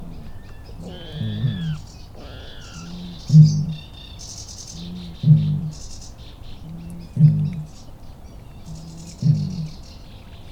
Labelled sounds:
Eurasian Bittern (Botaurus stellaris)
- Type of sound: song
- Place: Saint-Vigor-d'Ymonville, Seine-Maritime, Normandie, France
- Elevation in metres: 0
- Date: 2017-04-27 09:30
- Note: Zoom H6 - Sennheiser ME66. Réserve naturelle nationale de l'estuaire de la Seine, le 27 avril 2017